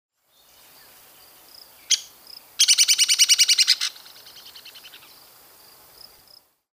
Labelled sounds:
Ladder-backed Woodpecker (Dryobates scalaris)
- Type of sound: call
- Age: adult
- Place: Box Canyon, Pima County, Arizona, United States
- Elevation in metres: 1500
- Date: 2019-07-22 07:53